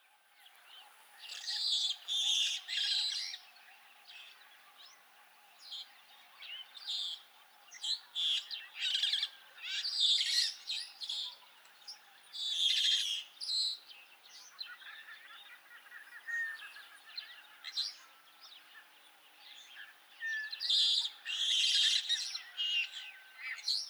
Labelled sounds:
Senegal Parrot (Poicephalus senegalus)
- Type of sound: call
- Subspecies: senegalus
- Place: Samba Dia, Fatick, Senegal
- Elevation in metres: 10
- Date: 2019-05-04 07:00